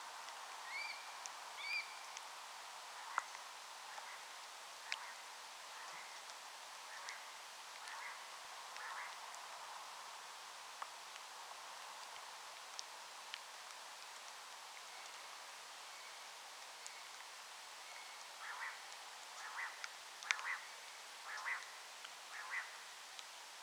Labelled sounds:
Common Quail (Coturnix coturnix)
- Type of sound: nocturnal flight call
- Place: Cours Vertes (near Raizeux), Yvelines, Île-de-France, France
- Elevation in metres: 130
- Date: 2023-04-16 02:30
- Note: First two calls are Little grebe calls